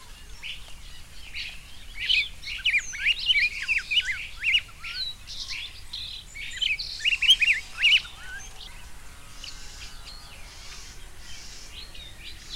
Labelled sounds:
Yellow Grosbeak (Pheucticus chrysopeplus)
- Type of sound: song
- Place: La Noria Road, Sinaloa, Mexico
- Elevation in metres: 0
- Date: 2002-04-05 06:30
- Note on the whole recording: ID certainty 100%. (Archiv. tape 146 side B track 29 seq. A)